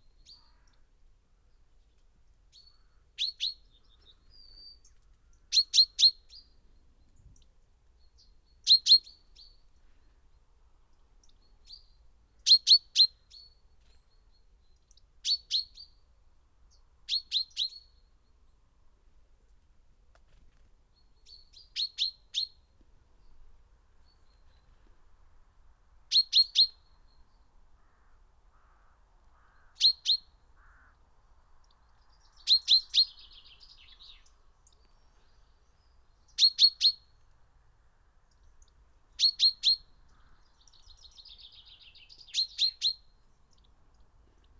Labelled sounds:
Common Chaffinch (Fringilla coelebs)